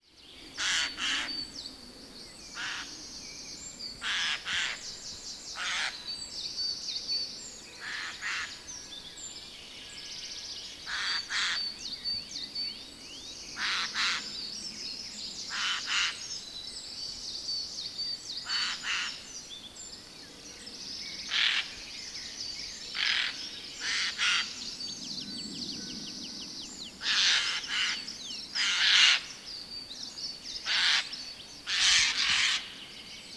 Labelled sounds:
Eurasian Jay (Garrulus glandarius)
- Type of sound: call
- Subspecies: glandarius
- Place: La Fage-Saint-Julien, Lozère, Languedoc-Roussillon Midi-Pyrénées, France
- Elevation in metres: 1200
- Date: 2016-06-05 11:45
- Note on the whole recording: A small group of birds